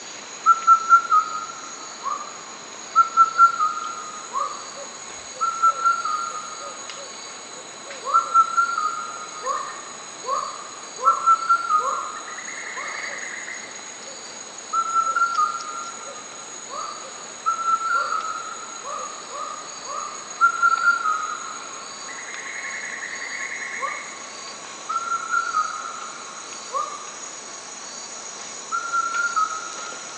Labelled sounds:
Indian Cuckoo (Cuculus micropterus)
- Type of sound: song
- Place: Taman Negara, Pahang, Malaysia
- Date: 2019-04-19 19:24